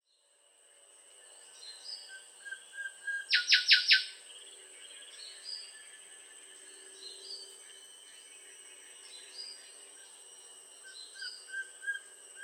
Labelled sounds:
Mangrove Whistler (Pachycephala cinerea)
- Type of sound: subsong
- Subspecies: cinerea
- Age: adult
- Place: Gunung Kijang trail, Bintan Regency, Riau Islands, Indonesia
- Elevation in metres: 30
- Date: 2024-04-08 08:00